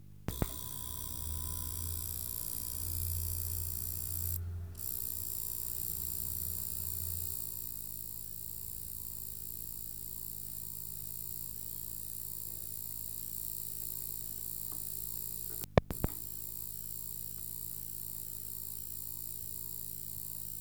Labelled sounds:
Roesel’s Bush-cricket (Roeseliana roeselii)
- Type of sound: calling song
- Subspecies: roeselii
- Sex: male
- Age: adult
- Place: Bayern, Dollnstein bei Eichstätt, Germany
- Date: 1978-08-24 09:00
- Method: studio recording
- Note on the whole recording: Filename: mero7805.wav; tape no.: U6r.; (corrected collection date, was 1978-08-29)